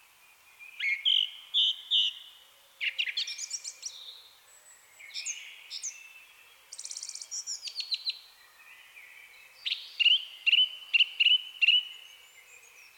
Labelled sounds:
Song Thrush (Turdus philomelos)
- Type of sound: song